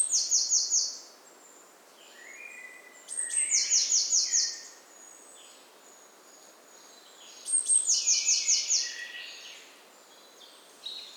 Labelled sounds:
Eurasian Blue Tit (Cyanistes caeruleus)
- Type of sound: song